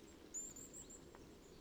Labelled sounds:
European Crested Tit (Lophophanes cristatus)
- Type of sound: call
- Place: Getteröns Naturcenter, Varberg Halland, Sweden
- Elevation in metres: 0
- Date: 2023-09-03 08:30